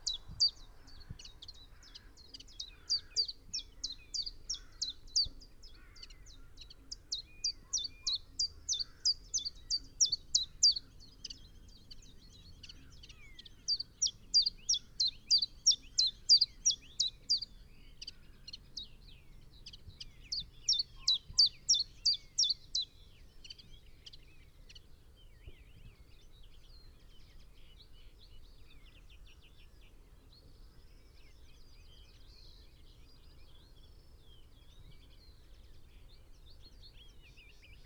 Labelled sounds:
Common Chiffchaff (Phylloscopus collybita)
- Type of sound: song
- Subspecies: collybita
- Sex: male
- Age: adult
- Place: Ryedale District (near West Lutton), North Yorkshire, England, United Kingdom
- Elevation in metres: 80
- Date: 2023-04-08 08:00
- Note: Chiffchaff song ... not edited ... background noise ... two birds singing